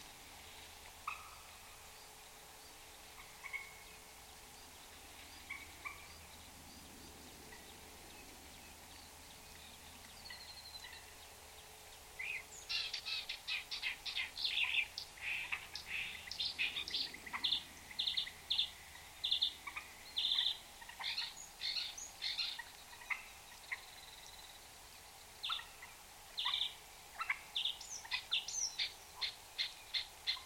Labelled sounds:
Common Moorhen (Gallinula chloropus)